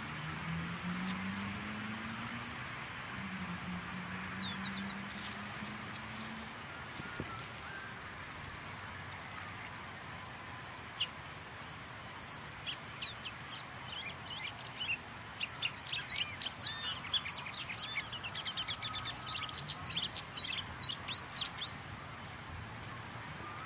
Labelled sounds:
Rusty-collared Seedeater (Sporophila collaris)
- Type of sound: song